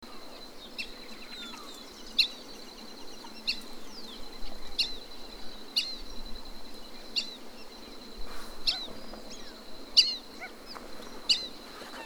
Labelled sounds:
Black-bellied Whistling Duck (Dendrocygna autumnalis)
- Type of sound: flight call
- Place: Conchas, Conchas, São Paulo, Brazil
- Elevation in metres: 500
- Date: 2016-12-16 07:00